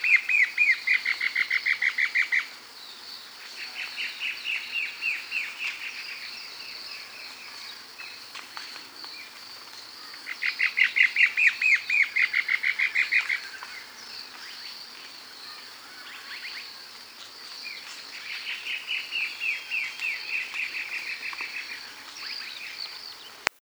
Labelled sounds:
Silvery-flanked Antwren (Myrmotherula luctuosa)
- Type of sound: song